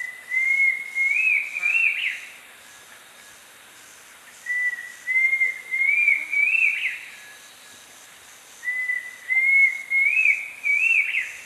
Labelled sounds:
Cinnamon Attila (Attila cinnamomeus)